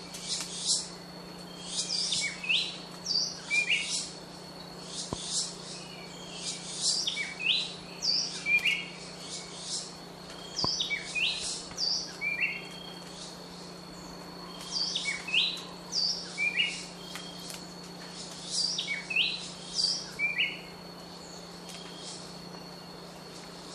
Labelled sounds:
Bar-winged Wood Wren (Henicorhina leucoptera)
- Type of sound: song